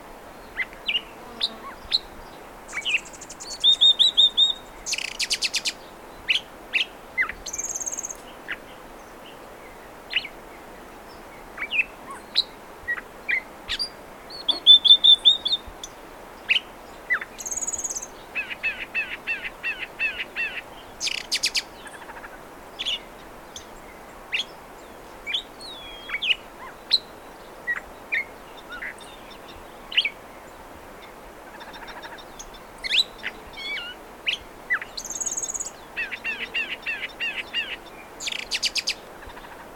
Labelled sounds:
Ocellated Thrasher (Toxostoma ocellatum)
- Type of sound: song